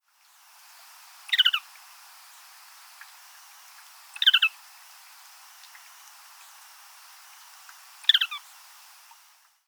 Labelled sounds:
Magellanic Tapaculo (Scytalopus magellanicus)
- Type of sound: song
- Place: Av. Los Condores, Farrellones, Chile
- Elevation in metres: 2600
- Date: 2018-01-29 20:00
- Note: The bird started to call this songs after chased a pair of white-browed ground-tyrant perched on the top of a rock